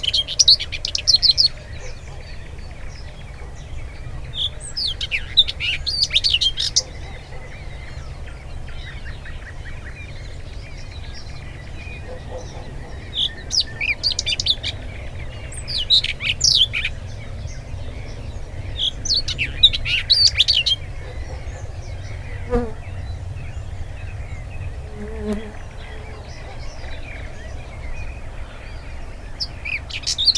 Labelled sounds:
Common Whitethroat (Curruca communis)
- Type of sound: song